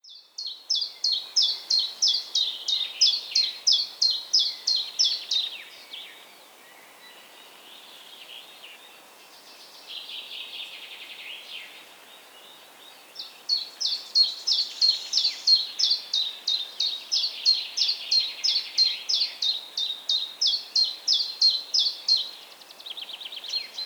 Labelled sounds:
Common Chiffchaff (Phylloscopus collybita)
- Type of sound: song
- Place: Porvarinlahti, Helsinki, Uusimaa, Finland
- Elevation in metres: 0
- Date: 2020-05-17 08:00